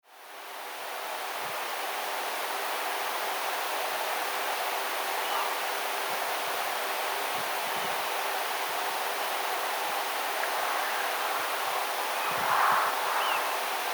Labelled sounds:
Eurasian Bittern (Botaurus stellaris)
- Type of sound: nocturnal flight call
- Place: Houten, Houten, Utrecht, Netherlands
- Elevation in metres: 0
- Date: 2021-04-24 22:19